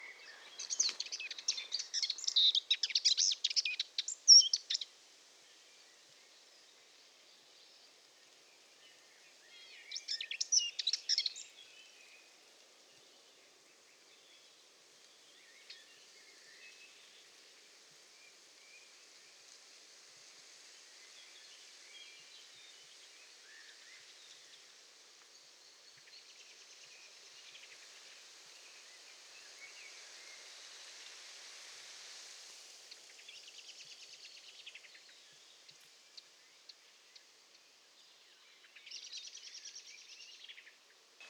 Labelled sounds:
Eastern Subalpine Warbler (Curruca cantillans)
- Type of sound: call, song
- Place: Ria-Sirach, Pyrénées-Orientales, Occitanie, France
- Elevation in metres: 500
- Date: 2021-05-13 08:00